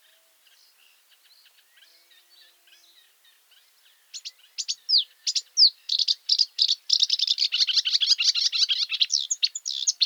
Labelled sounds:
Marsh Warbler (Acrocephalus palustris)
- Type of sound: song